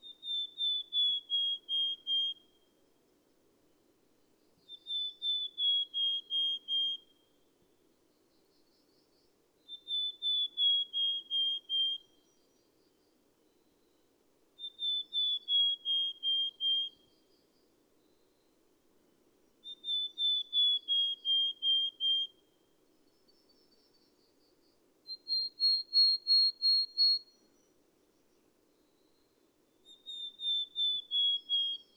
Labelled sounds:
Willow Tit (Poecile montanus)
- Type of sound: song